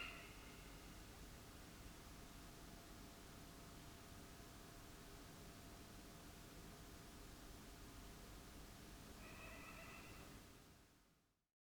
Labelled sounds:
Eurasian Eagle-Owl (Bubo bubo)
- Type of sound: flight call